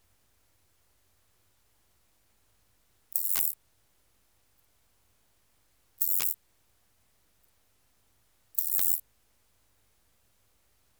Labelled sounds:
Lesser Marsh Grasshopper (Chorthippus albomarginatus)
- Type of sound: calling song